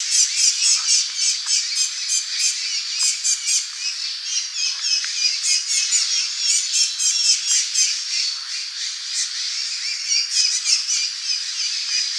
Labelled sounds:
Vogelkop Scrubwren (Aethomyias rufescens)
- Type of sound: call
- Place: Mingre, Arfak Mountains, Indonesia
- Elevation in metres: 1635
- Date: 2019-08-08 17:00